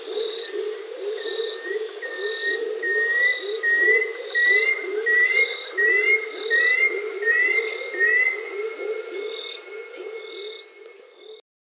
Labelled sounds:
Uniform Crake (Amaurolimnas concolor)
- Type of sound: song
- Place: Quebrada Ganado, Provincia de Puntarenas, Costa Rica
- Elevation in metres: 600
- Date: 2022-04-09 18:00
- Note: different und. than XC714322